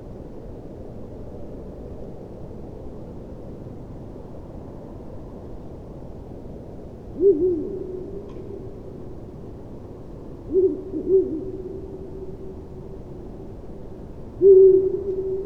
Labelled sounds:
Ural Owl (Strix uralensis)
- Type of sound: song